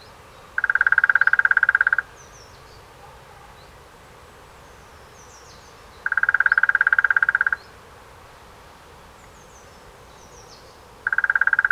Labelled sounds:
Lesser Spotted Woodpecker (Dryobates minor)
- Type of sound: drumming